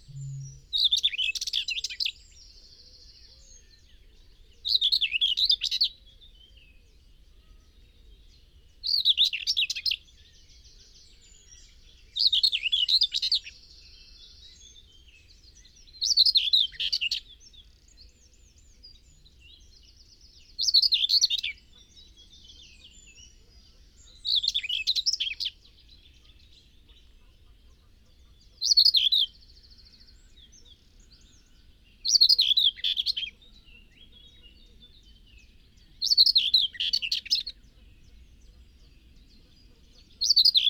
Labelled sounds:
Common Whitethroat (Curruca communis)
- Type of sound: song